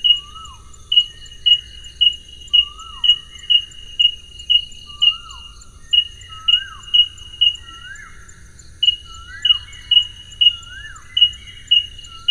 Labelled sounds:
Greater Racket-tailed Drongo (Dicrurus paradiseus)
- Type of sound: call